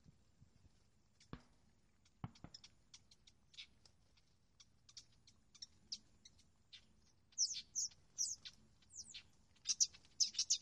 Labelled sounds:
Black-headed Weaver (Ploceus melanocephalus)
- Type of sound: call, song
- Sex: female, male
- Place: brazo del este, sevilla, andalucía, Spain
- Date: 2015-07-29